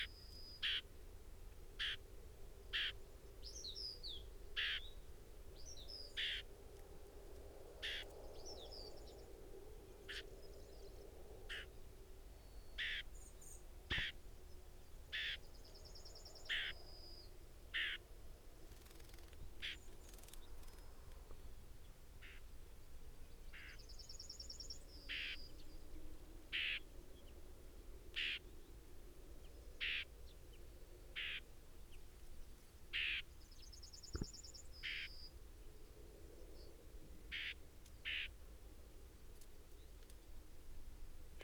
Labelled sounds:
Common Whitethroat (Curruca communis)
- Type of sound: call
- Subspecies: communis
- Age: adult
- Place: Ryedale District (near West Lutton), North Yorkshire, England, United Kingdom
- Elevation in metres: 90
- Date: 2021-07-20 06:59